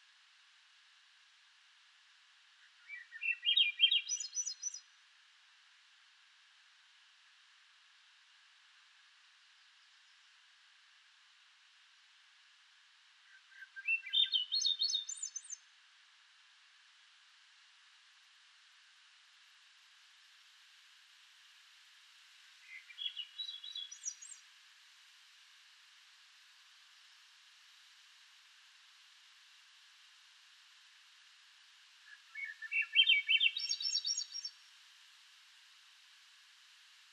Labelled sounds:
Swainson's Thrush (Catharus ustulatus)
- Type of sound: song